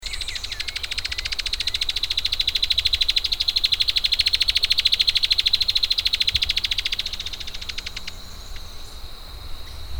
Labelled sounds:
Olivaceous Woodcreeper (Sittasomus griseicapillus)
- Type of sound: song
- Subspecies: sylviellus
- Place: Forestal Belga (Cruce Caballero), San Pedro, Misiones, Argentina
- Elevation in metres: 420
- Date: 2019-10-11 10:00
- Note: BLL514-35 "AVES ARGENTINAS/AOP Inventario Fauna"